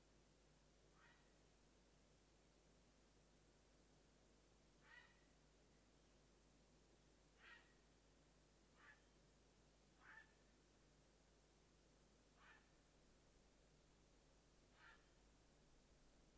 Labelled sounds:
Grey Heron (Ardea cinerea)
- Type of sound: flight call, nocturnal flight call
- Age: adult
- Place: Kinloch, Isle of Rum, Scotland, United Kingdom
- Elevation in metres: 10
- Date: 2021-04-10 21:30